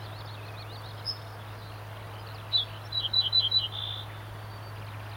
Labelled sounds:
Ortolan Bunting (Emberiza hortulana)
- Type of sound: song
- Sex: male
- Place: Saint-Rambert-d'Albon, Drôme, Auvergne-Rhône-Alpes, France
- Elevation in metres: 160
- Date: 2020-04-24 09:00